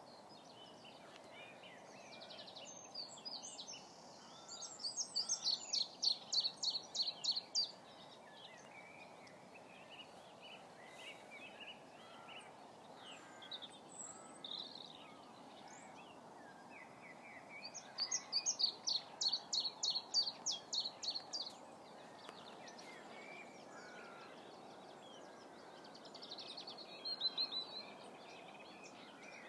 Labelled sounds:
Willow Warbler (Phylloscopus trochilus)